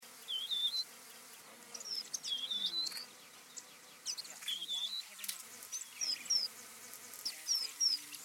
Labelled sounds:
Black-faced Waxbill (Brunhilda erythronotos)
- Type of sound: call
- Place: Suikerbosrand Nature Reserve, Gauteng, South Africa
- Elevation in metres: 1600
- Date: 2017-10-01 11:30
- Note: In semi-arid acacia-dominated scrubby woodland. Quite distant, but managed to amplify the recording without too much extra noise being introduced. Cameras clicking in the background